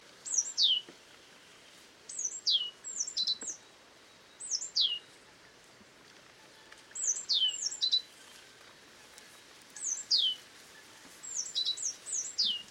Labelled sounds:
Great Tit (Parus major)
- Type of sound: call
- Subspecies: major
- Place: Golaten, Laupen, Bern, Switzerland
- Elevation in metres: 460
- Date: 2017-02-25 09:00